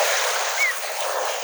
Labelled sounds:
Bonaparte's Gull (Chroicocephalus philadelphia)
- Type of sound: call
- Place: South Amboy, Middlesex County, New Jersey, United States
- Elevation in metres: 0
- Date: 2023-01-06 09:30